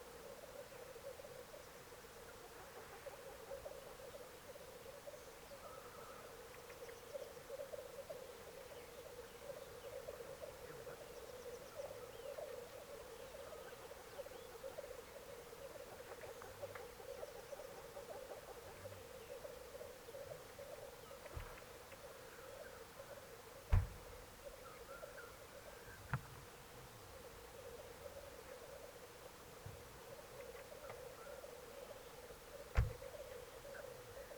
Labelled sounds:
Black Grouse (Lyrurus tetrix)